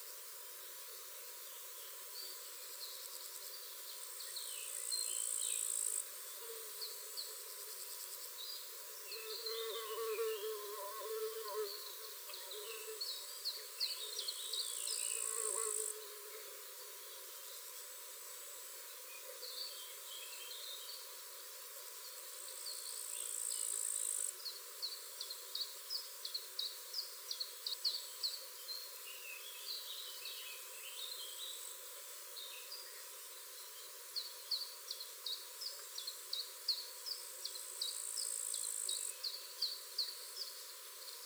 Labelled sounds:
Common Chiffchaff (Phylloscopus collybita)
- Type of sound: song